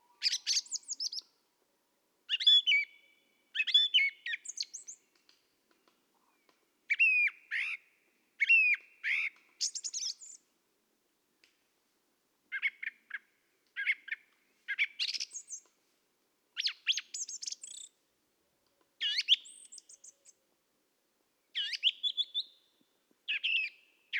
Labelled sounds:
Song Thrush (Turdus philomelos)
- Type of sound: song